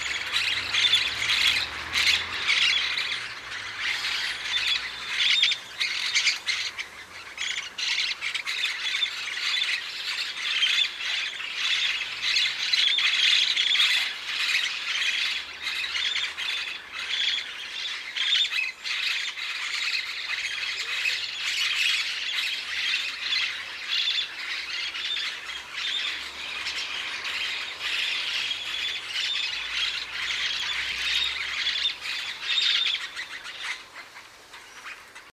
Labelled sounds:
Brown-backed Parrotlet (Touit melanonotus)
- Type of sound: call